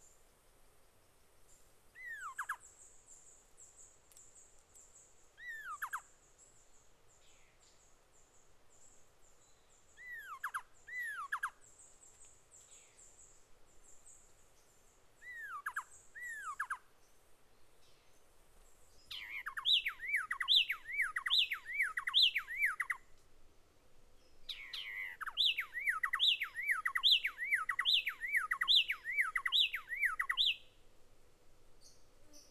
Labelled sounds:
Moustached Wren (Pheugopedius genibarbis)